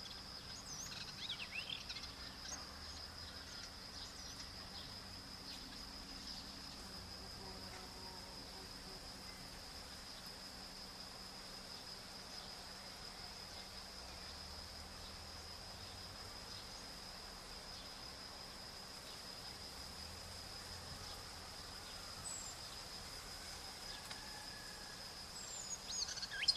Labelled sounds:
Melodious Warbler (Hippolais polyglotta)
- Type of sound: song